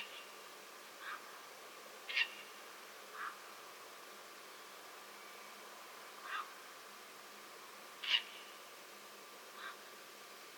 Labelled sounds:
Purple Heron (Ardea purpurea)
- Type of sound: nocturnal flight call